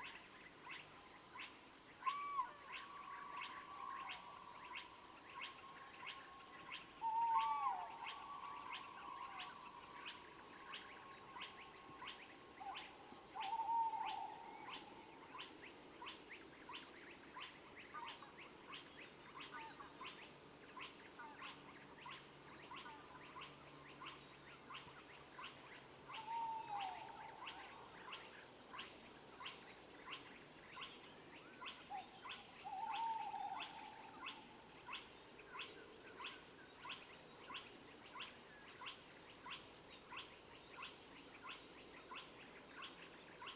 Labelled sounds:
Tawny Owl (Strix aluco)